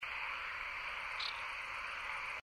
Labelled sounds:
Baillon's Crake (Zapornia pusilla)
- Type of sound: nocturnal flight call
- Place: Arles, Bouches-du-Rhône, Provence-Alpes-Côte d'Azur, France
- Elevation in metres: 0
- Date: 2020-06-06 23:00